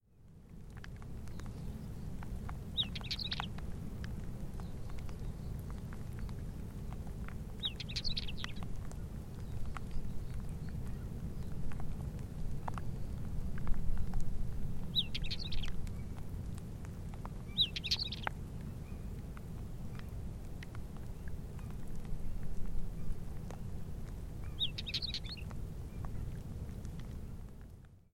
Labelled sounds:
Northern Wheatear (Oenanthe oenanthe)
- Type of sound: song
- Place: Inishbofin, Galway, Ireland
- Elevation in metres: 10
- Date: 2016-03-29 13:30